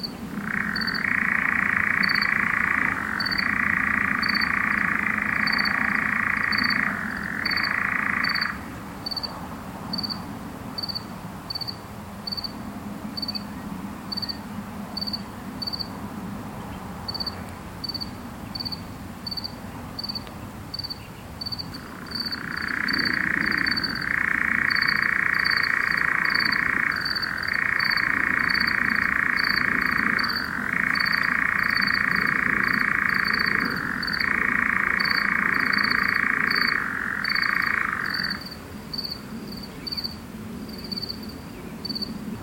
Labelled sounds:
European Nightjar (Caprimulgus europaeus)
- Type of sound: song